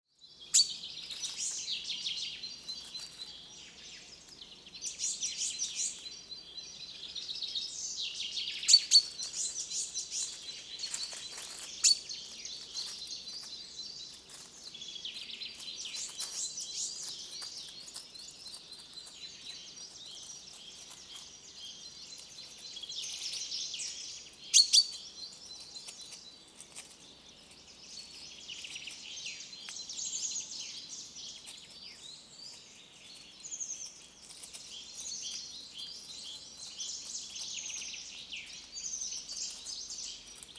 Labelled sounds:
Common Chaffinch (Fringilla coelebs)
- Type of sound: call
- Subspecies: transcaspia
- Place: Darkesh, Maneh Va Samalqan, North Khorasan Province, Iran
- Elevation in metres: 1600
- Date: 2022-04-30 07:50